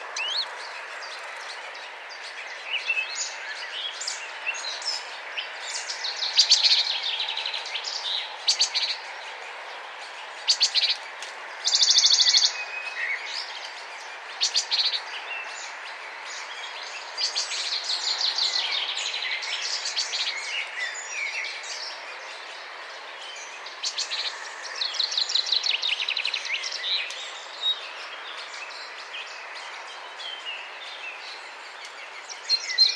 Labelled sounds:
Western Bonelli's Warbler (Phylloscopus bonelli)
- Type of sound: call, song
- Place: Miesbach (near Bayrischzell), Oberbayern, Bayern, Germany
- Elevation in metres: 850
- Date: 2019-05-30 08:00